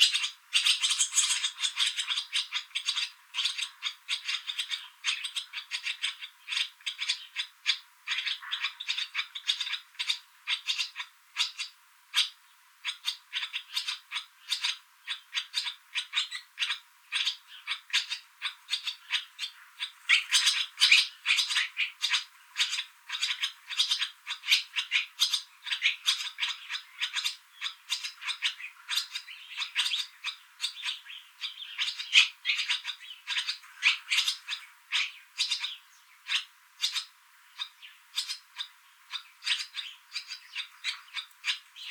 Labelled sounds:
Barn Swallow (Hirundo rustica)
- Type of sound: Begging calls